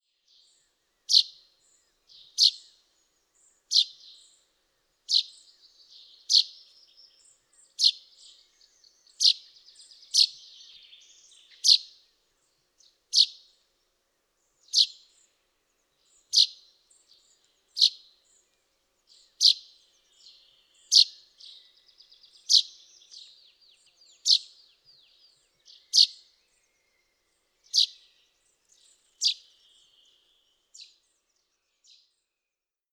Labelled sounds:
Common Chaffinch (Fringilla coelebs)
- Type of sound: begging call
- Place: Norra Långsbo, Delsbo, Hälsingland, Sweden
- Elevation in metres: 50
- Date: 2021-07-03 08:18